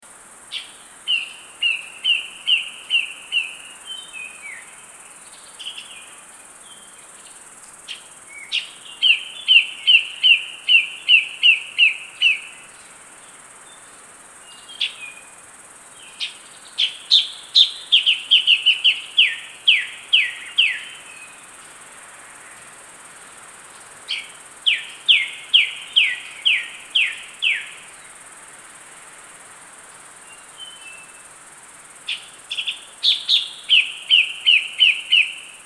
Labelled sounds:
Sharpe's Greenbul (Phyllastrephus alfredi)
- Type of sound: song
- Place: Manyenjere forest, Nyika NP, Zambia
- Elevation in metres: 2100
- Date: 2023-10-06